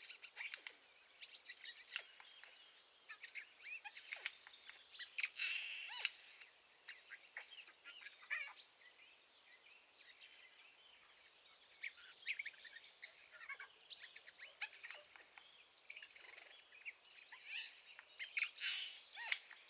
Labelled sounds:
Eurasian Jay (Garrulus glandarius)